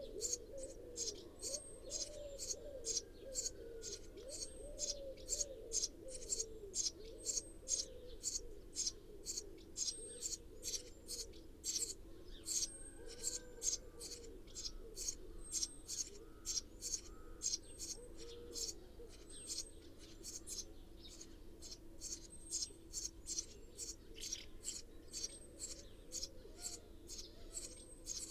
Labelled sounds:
Eurasian Tree Sparrow (Passer montanus)